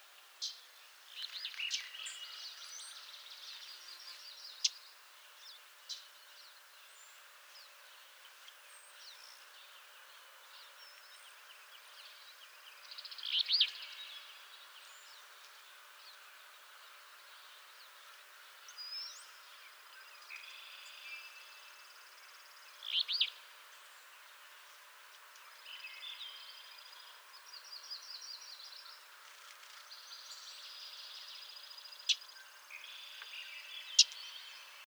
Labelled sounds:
Common Yellowthroat (Geothlypis trichas)
- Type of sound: song